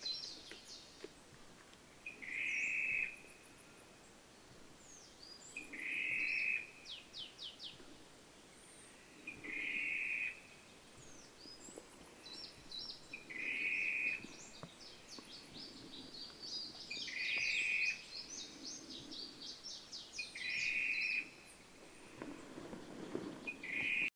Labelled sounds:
Panao Antpitta (Grallaria oneilli)
- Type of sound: song?